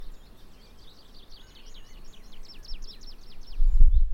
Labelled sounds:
Tree Pipit (Anthus trivialis)
- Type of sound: song
- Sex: male
- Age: adult
- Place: Plévin, Côtes-d'Armor, Bretagne, France
- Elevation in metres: 190
- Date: 2020-05-16 11:00